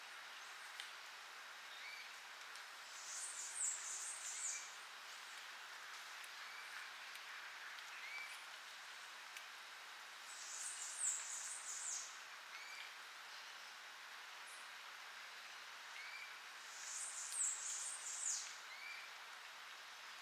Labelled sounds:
Bananaquit (Coereba flaveola)
- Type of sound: song
- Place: Hotel Fazenda Mato Grosso, Coxipo, Mato Grosso, Brazil
- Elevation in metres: 160
- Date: 2017-04-05 06:30
- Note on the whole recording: Recording high-pass filtered. Hotel grounds